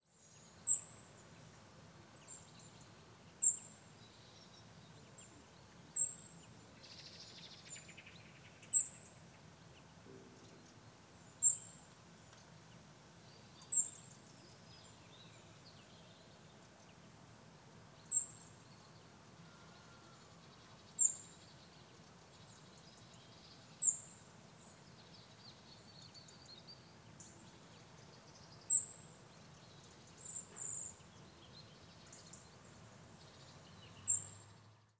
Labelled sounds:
European Robin (Erithacus rubecula)
- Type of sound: call
- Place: Cordes-sur-Ciel, Tarn, Occitanie, France
- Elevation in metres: 280
- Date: 2021-11-12 16:30